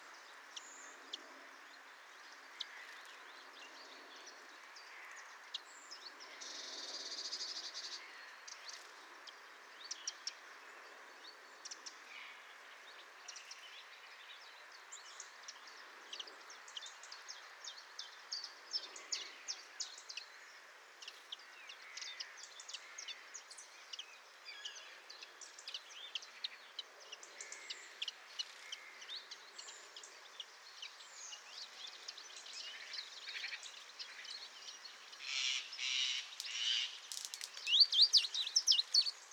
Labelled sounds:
Common Chiffchaff (Phylloscopus collybita)
- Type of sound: alarm call, call
- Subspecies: tristis
- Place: Herblay, Val-d'Oise, Île-de-France, France
- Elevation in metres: 20
- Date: 2021-12-19 09:00